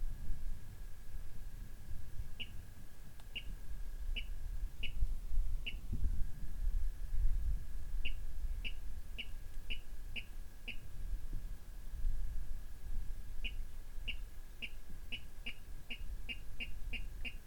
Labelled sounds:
Water Rail (Rallus aquaticus)
- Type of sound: song